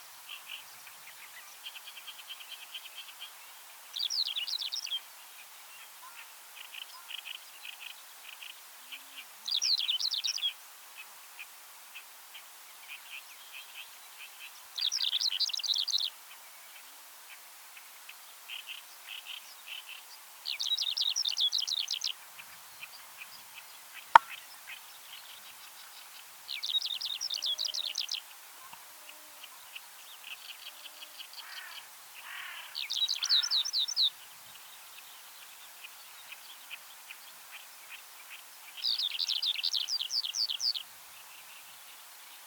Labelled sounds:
Asian Short-toed Lark (Alaudala cheleensis)